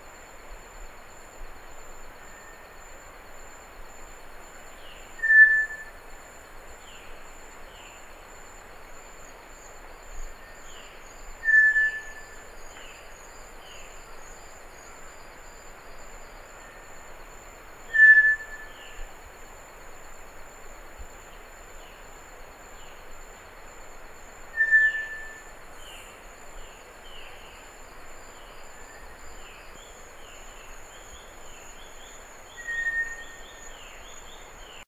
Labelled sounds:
Cinereous Tinamou (Crypturellus cinereus)
- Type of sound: song